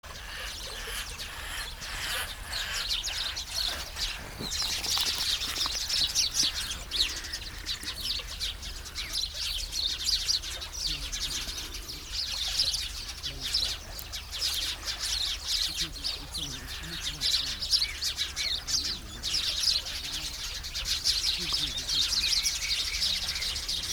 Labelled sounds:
House Sparrow (Passer domesticus)
- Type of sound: call
- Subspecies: bactrianus
- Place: Jizzakh District, Jizzakh Province, Uzbekistan
- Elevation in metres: 300
- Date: 2014-05-07 08:00
- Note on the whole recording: Nest located in burrows on a steep bank of the river Kly